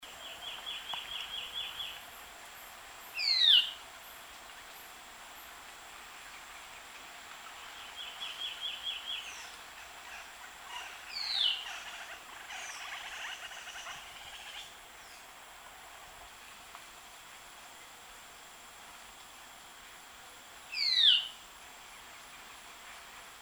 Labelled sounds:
Crimson-hooded Manakin (Pipra aureola)
- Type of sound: song
- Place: Awala-Yalimapo, sentier Kanawa, French Guiana
- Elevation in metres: 10
- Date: 2015-02-07 15:30